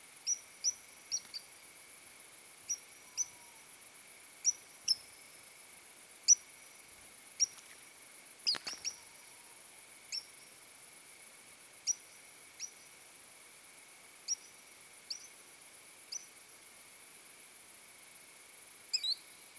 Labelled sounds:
Green Sandpiper (Tringa ochropus)
- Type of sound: call
- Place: Saint-Cyr, Vienne, Nouvelle-Aquitaine, France
- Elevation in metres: 130
- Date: 2018-08-21 01:00
- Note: Coming to a halt